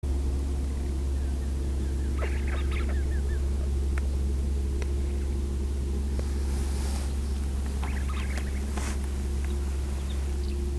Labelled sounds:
Tufted Duck (Aythya fuligula)
- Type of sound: call
- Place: Khromtau District, Aktobe, Kazakhstan
- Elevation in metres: 260
- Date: 2014-04-27 20:00